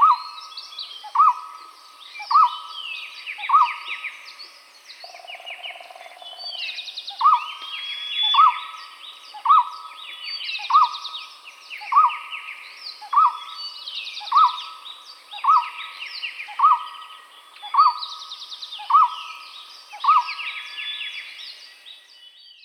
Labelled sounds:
Golden-throated Barbet (Psilopogon franklinii)
- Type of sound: song